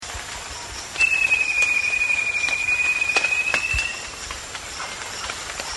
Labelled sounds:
Rufous-capped Antthrush (Formicarius colma)
- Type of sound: song
- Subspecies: nigrifrons
- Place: Tuichi-Hondo, 30 km se of Chalalan; Madidi NP, La Paz, Bolivia
- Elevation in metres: 350
- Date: 2001-02-28 9:12